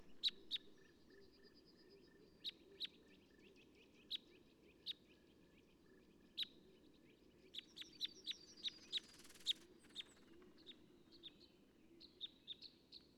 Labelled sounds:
Red Crossbill (Loxia curvirostra)
- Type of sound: flight call
- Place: Werdauer Forst, Sachsen, Germany
- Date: 2017-07-14
- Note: type A